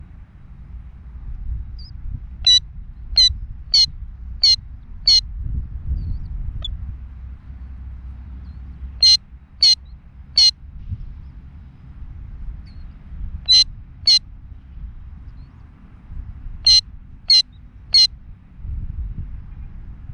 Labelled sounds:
Killdeer (Charadrius vociferus)
- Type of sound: begging call, call
- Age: adult, nestling
- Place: Ecoparque Sabana, Colombia
- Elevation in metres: 2600
- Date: 2020-05-08 10:00